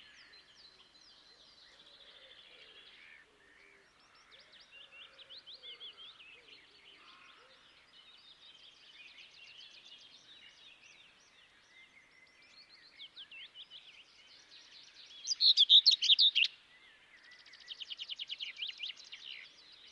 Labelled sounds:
Common Whitethroat (Curruca communis)